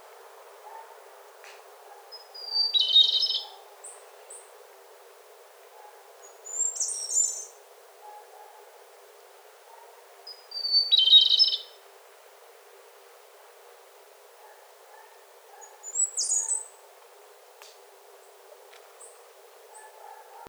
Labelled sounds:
Black-billed Nightingale-Thrush (Catharus gracilirostris)